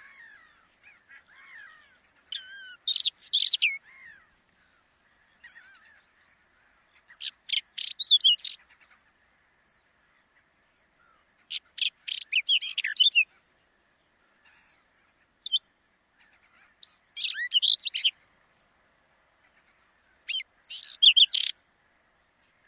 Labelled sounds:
Whinchat (Saxicola rubetra)